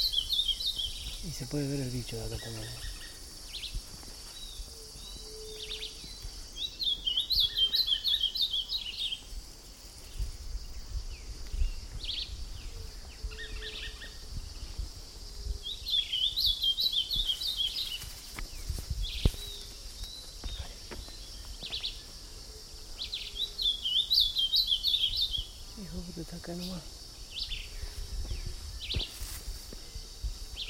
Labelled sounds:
Blackish-blue Seedeater (Amaurospiza moesta)
- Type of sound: automolus leucophtalmus, corythopis delalandi, leptotila verreuxi, vireo chivi
- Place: Candelaria, Misiones, Argentina
- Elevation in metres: 160
- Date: 2020-10-31 11:00